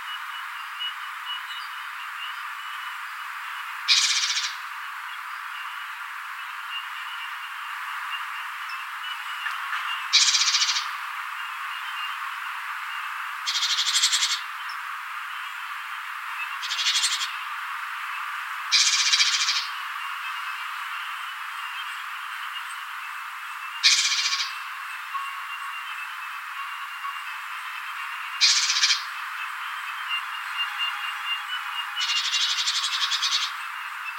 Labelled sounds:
Great Tit (Parus major)
- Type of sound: alarm call